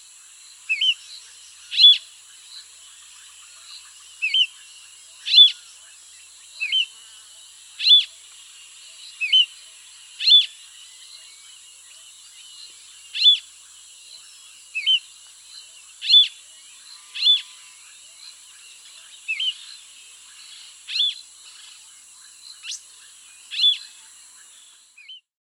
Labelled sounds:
Scarlet-rumped Tanager (Ramphocelus passerinii)
- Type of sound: song
- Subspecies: costaricensis
- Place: Esquinas lodge, Piedras Blancas NP, Puntarenas, Costa Rica
- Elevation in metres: 100
- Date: 2010-03-21 15:40